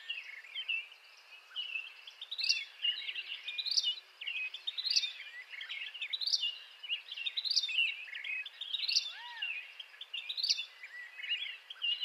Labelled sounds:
Vermilion Flycatcher (Pyrocephalus obscurus)
- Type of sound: dawn song